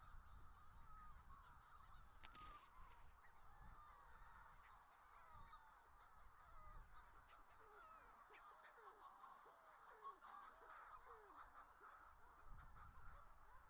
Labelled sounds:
Manx Shearwater (Puffinus puffinus)
- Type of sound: call